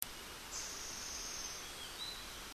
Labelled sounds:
Cinnamon Flycatcher (Pyrrhomyias cinnamomeus)
- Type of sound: call
- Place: La Aurora, Galan, Yariguies, Santander, Colombia
- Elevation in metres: 2700